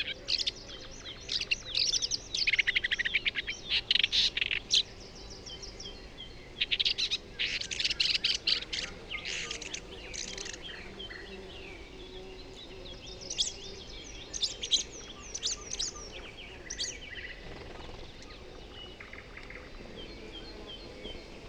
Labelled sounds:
Red-backed Shrike (Lanius collurio)
- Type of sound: song